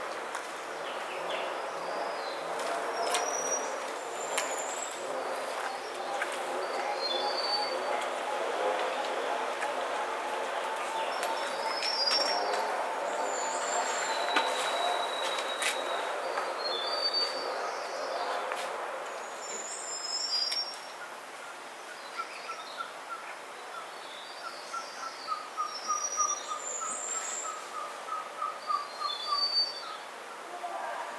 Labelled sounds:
Red-breasted Partridge (Arborophila hyperythra)
- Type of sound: song